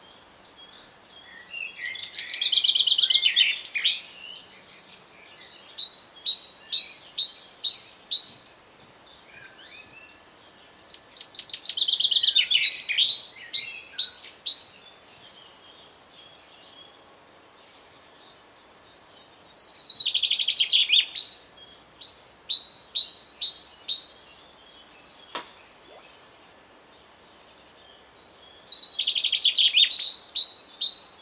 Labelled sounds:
Common Chaffinch (Fringilla coelebs)
- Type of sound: song
- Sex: male
- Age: adult
- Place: Geel, Antwerpen, Vlaanderen, Belgium
- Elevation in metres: 20
- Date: 2020-04-16 14:30